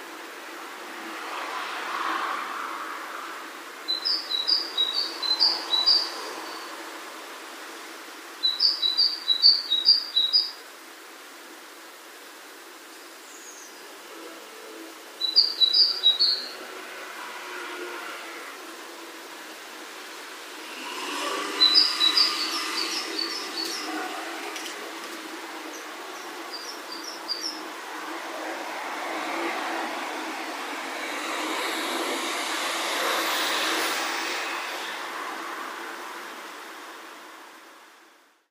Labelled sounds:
Great Tit (Parus major)
- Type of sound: song